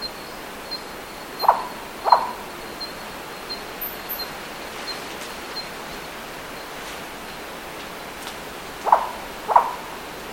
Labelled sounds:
Cinnabar Boobook (Ninox ios)
- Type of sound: song